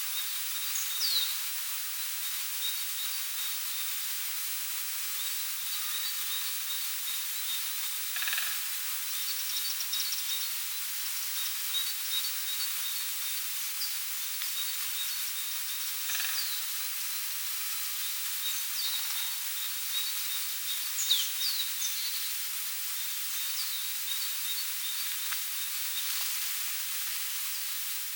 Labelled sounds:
Great Spotted Woodpecker (Dendrocopos major)
- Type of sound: drumming